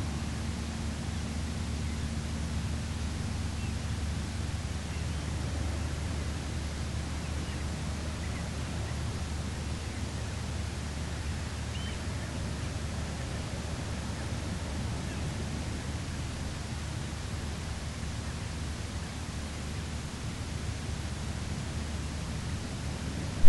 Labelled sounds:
Ruddy Turnstone (Arenaria interpres)
- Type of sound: nocturnal flight call